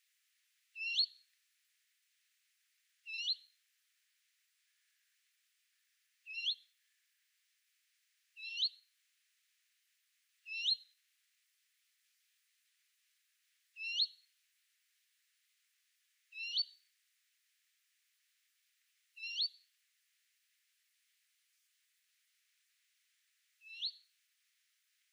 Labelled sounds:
Willow Warbler (Phylloscopus trochilus)
- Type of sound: call